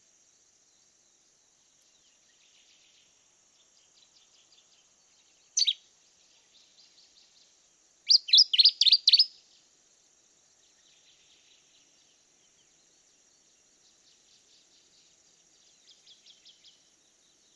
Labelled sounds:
Dusky Warbler (Phylloscopus fuscatus)
- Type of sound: song